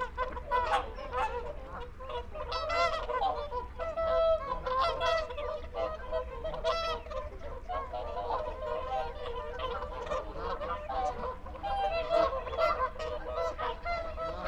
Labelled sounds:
Whooper Swan (Cygnus cygnus)